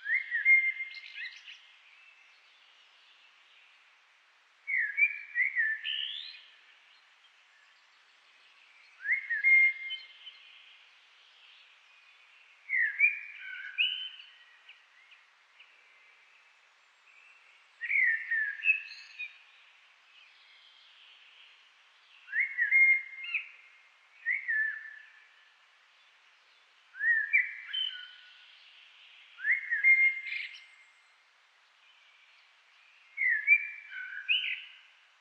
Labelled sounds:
Common Blackbird (Turdus merula)
- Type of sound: song